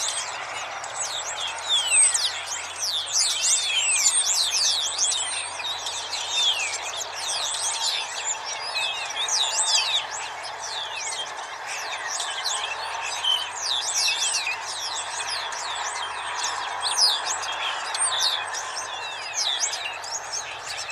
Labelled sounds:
Spotless Starling (Sturnus unicolor)
- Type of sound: song